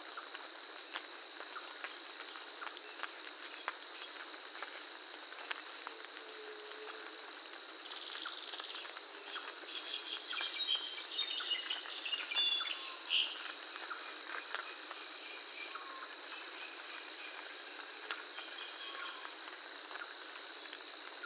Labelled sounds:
Grey-collared Becard (Pachyramphus major)
- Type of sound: song